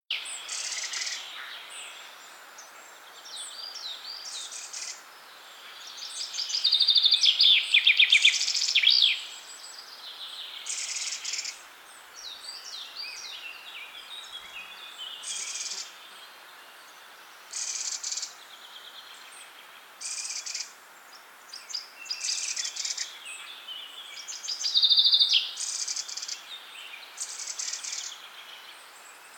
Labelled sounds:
Mistle Thrush (Turdus viscivorus)
- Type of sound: call
- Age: juvenile
- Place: Stolowe Mts. National Park, Kłodzko County, Lower Silesian Voivodeship, Poland
- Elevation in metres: 750
- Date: 2019-06-27 8:15
- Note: young just after leaving the nest, on 2m high